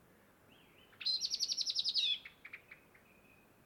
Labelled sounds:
Common Blackbird (Turdus merula)
- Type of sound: call
- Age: adult
- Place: Kinloch, Isle of Rum, Scotland, United Kingdom
- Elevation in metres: 10
- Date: 2021-04-02 06:05